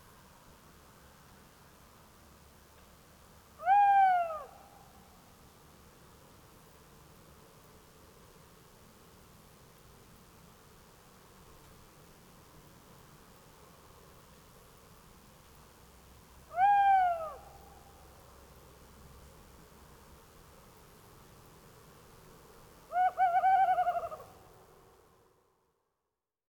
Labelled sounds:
Tawny Owl (Strix aluco)
- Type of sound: song